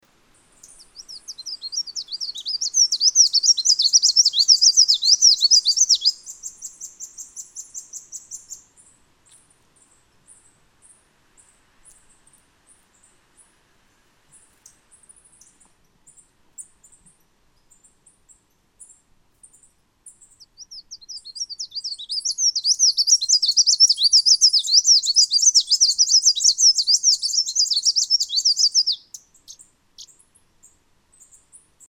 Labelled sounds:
Collared Whitestart (Myioborus torquatus)
- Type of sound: song
- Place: Parque Nacional Tapanti, La Esperanza entrance, Cartago, Costa Rica
- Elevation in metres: 2600
- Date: 2011-02-09 06:10